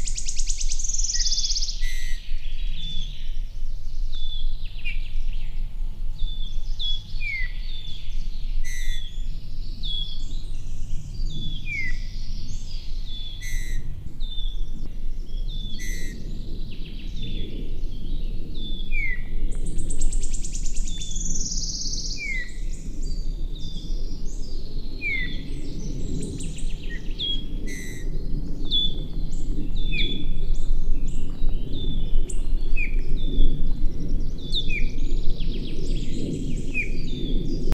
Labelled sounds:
Eurasian Bullfinch (Pyrrhula pyrrhula)
- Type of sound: call